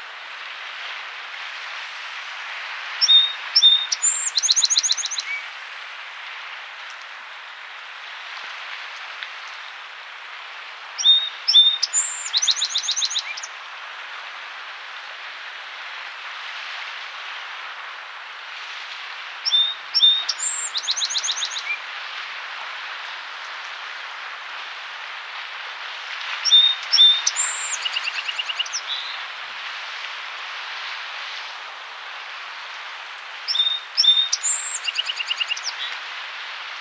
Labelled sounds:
Song Sparrow (Melospiza melodia)
- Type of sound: call